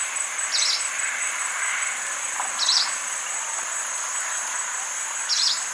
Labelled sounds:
Two-barred Warbler (Phylloscopus plumbeitarsus)
- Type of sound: call
- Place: Khao Yai, Nakhon Ratchasima, Thailand
- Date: 2020-01-09 14:13
- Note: Same individual as my recording 7 minutes apart